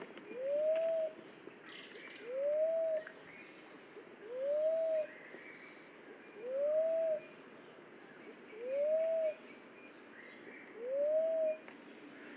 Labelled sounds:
Little Cuckoo-Dove (Macropygia ruficeps)
- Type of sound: song
- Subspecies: orientalis
- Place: Alor Selatan, Kabupaten Alor, Nusa Tenggara Timur, Indonesia
- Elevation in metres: 1100
- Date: 2017-06-17 08:00